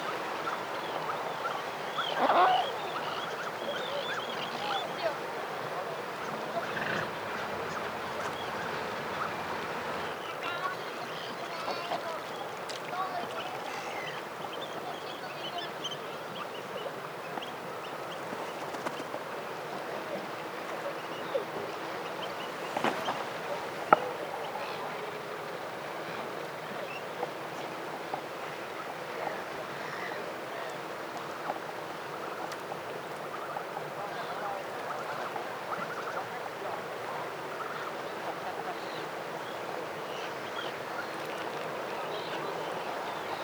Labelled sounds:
Common Eider (Somateria mollissima)
- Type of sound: call
- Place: Blönduós, Northwestern Region, Iceland
- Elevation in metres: 0
- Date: 2018-07-25 10:00